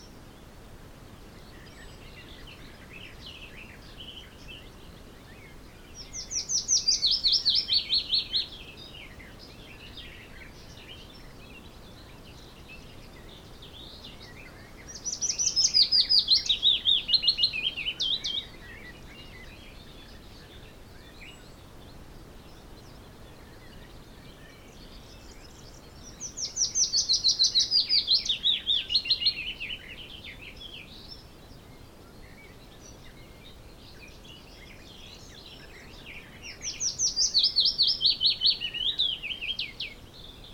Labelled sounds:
Willow Warbler (Phylloscopus trochilus)
- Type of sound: song